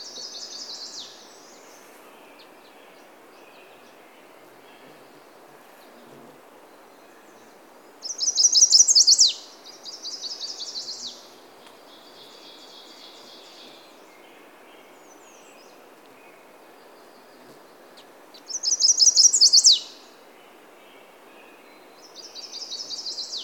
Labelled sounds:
Chestnut-sided Warbler (Setophaga pensylvanica)
- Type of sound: song